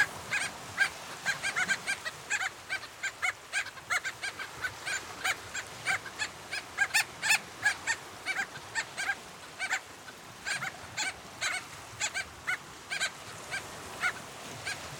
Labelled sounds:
Bridled Tern (Onychoprion anaethetus)
- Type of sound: call